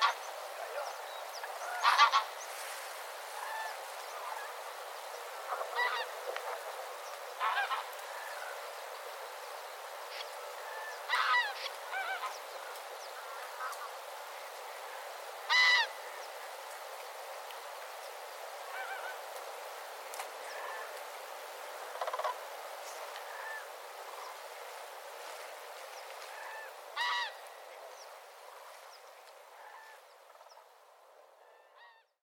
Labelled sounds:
Common Crane (Grus grus)
- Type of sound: flight call